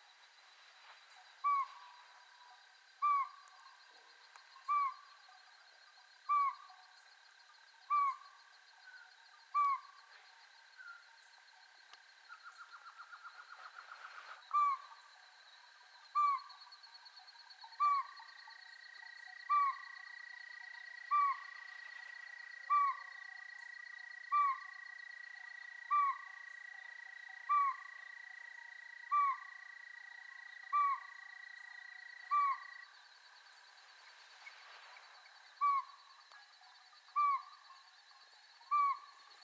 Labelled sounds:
Baja Pygmy Owl (Glaucidium hoskinsii)
- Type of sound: call